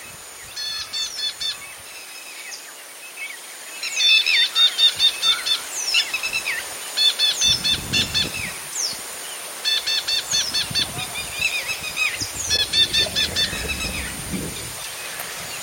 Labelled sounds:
Ashy Prinia (Prinia socialis)
- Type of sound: call
- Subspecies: socialis
- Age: adult
- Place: Wasumbe, Sangli, Maharashtra, India
- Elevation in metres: 700
- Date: 2011-09-10 17:24